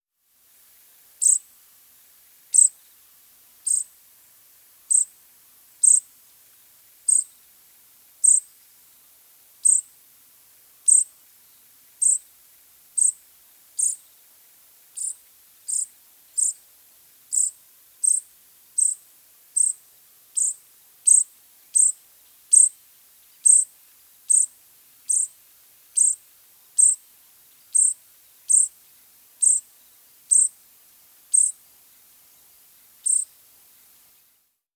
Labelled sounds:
Grasshopper Sparrow (Ammodramus savannarum)
- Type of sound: begging call
- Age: juvenile
- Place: Proctor Valley Rd, San Diego County, California, United States
- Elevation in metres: 170
- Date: 2023-05-29 07:07
- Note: hidden bird, ID verified two days later at same location, full-size juvenile